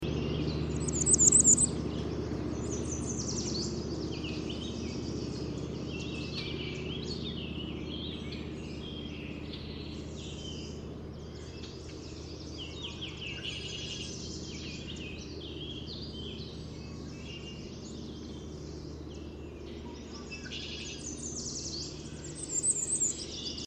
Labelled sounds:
Bay-breasted Warbler (Setophaga castanea)
- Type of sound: song
- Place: Pelee (near Leamington), Essex County, Ontario, Canada
- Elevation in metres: 180
- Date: 2019-05-16 12:00